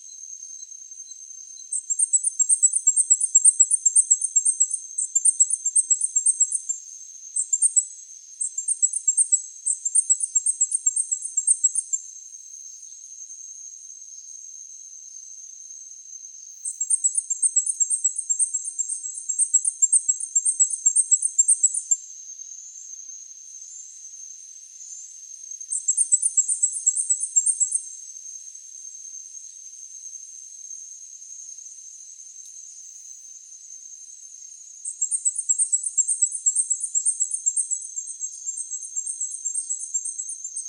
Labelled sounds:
Violet-headed Hummingbird (Klais guimeti)
- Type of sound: song